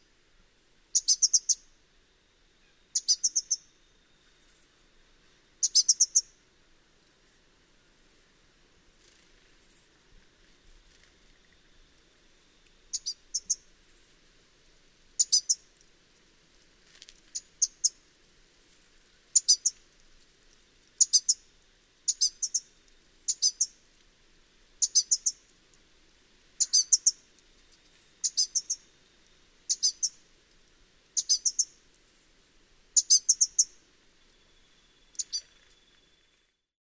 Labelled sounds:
African Dusky Flycatcher (Muscicapa adusta)
- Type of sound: call